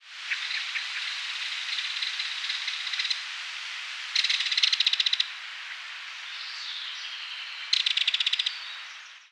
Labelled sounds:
Belted Kingfisher (Megaceryle alcyon)
- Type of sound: call, flight call
- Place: Tamarack Ranch SWA, E Sector, Logan County, Colorado, United States
- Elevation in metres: 1100
- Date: 2017-05-24 9:27
- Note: Natural vocalization of male flying in to a tree branch over a small pond. The bird continued to call two more times after landing